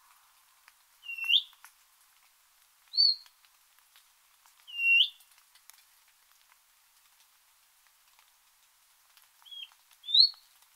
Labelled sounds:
Blyth's Reed Warbler (Acrocephalus dumetorum)